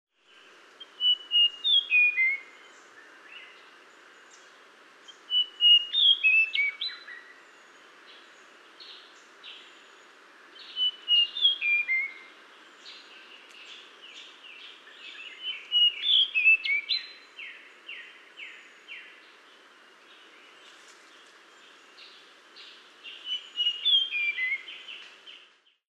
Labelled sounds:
Olive-flanked Ground Robin (Cossypha anomala)
- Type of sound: song
- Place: Chowo forest, Nyika NP, Zambia
- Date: 2017-12-09 05:15